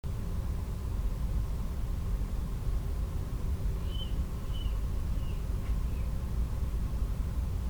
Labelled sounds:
Water Rail (Rallus aquaticus)
- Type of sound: nocturnal flight call
- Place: Ternate (near Pacit), Provincia di Varese, Lombardia, Italy
- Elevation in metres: 300
- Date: 2017-03-24 00:00
- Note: Not filtered